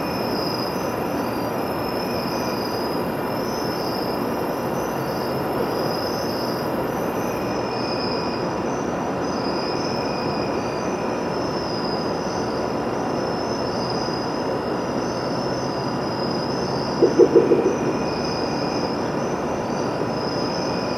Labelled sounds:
Spectacled Owl (Pulsatrix perspicillata)
- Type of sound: call